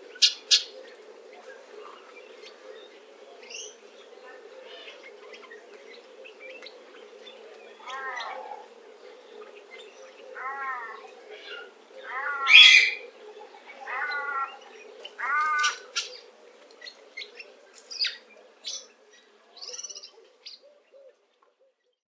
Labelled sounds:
Amethyst Sunbird (Chalcomitra amethystina)
- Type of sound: call